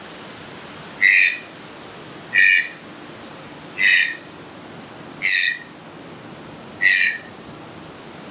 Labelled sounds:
Green-billed Toucan (Ramphastos dicolorus)
- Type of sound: song
- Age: adult
- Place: Joinville, Santa Catarina, Brazil
- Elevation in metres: 180
- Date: 2020-02-12 15:52